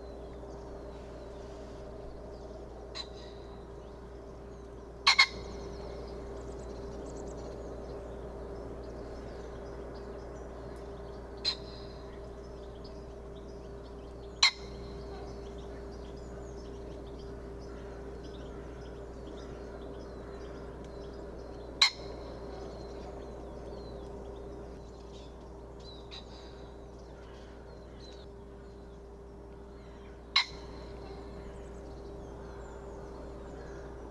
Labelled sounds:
Common Pheasant (Phasianus colchicus)